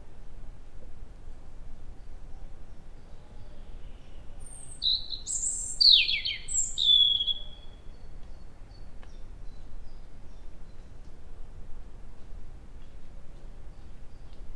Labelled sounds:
European Robin (Erithacus rubecula)
- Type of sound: song